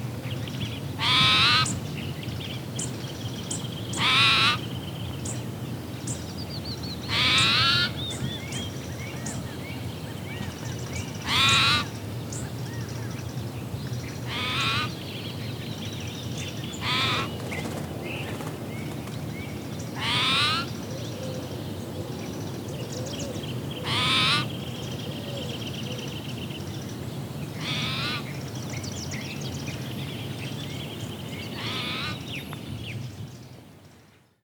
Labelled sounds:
Spotted Towhee (Pipilo maculatus)
- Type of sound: call